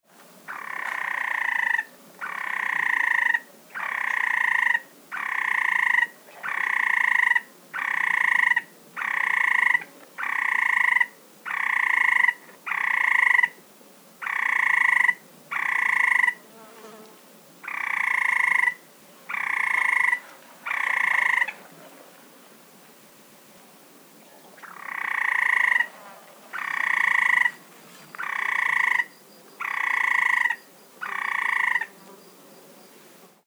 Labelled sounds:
Stiles's Tapaculo (Scytalopus stilesi)
- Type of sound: song
- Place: RNA Arrierito Antioqueño, Anorí, Antioquia, Colombia
- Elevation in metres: 1800
- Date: 2017-01-22 11:05
- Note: Same individual featured in XC365690. Habitat: primary forest